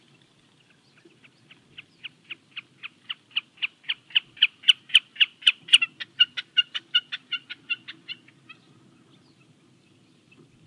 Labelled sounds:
Common Snipe (Gallinago gallinago)
- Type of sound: flight call
- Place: Lawki Swamp, Biebrzanski NP, Gmina Trzcianne (near Stójka), moniecki, podlaskie, Poland
- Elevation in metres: 100
- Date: 2020-06-30 07:00
- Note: swamp